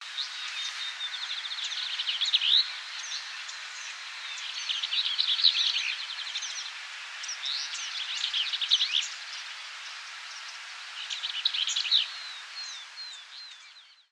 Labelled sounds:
Bell's Vireo (Vireo bellii)
- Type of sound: song
- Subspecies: bellii
- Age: adult
- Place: Hosah Park, Lake County, Illinois, United States
- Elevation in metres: 180
- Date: 2018-07-30 06:40
- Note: Only my second record for the county. Singing from small shrubs mixed with willows